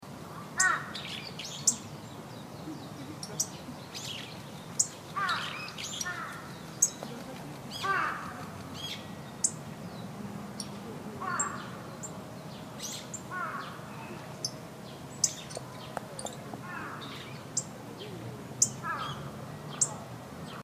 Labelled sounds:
Large-billed Crow (Corvus macrorhynchos)
- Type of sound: call
- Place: Imperial Park, Kyoto, 京都府, Kyoto, Japan
- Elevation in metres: 50
- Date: 2016-04-06 13:52